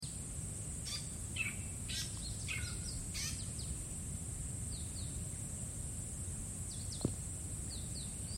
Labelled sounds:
Fork-tailed Drongo (Dicrurus adsimilis)
- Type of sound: call
- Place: Kilifi County, Kenya
- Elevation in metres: 0
- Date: 2018-03-09 06:47
- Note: Pair of drongos recorded earlier around the same location